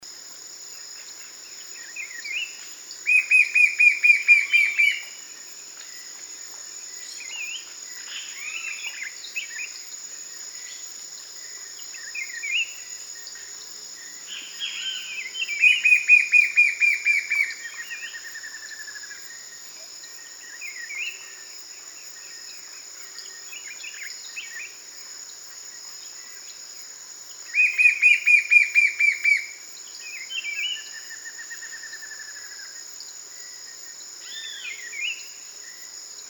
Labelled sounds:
White-shouldered Fire-eye (Pyriglena leucoptera)
- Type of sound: song
- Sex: male
- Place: RPPN Serra Bonita, Camacan, BA, Brazil
- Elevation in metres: 850
- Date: 2004-03-16 06:30
- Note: secondary growth